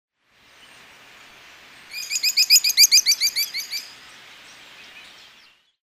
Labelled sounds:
Rosy-faced Lovebird (Agapornis roseicollis)
- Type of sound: flight call
- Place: Encanto Park (near Phoenix), Maricopa County, Arizona, United States
- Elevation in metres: 340
- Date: 2017-02-13 08:18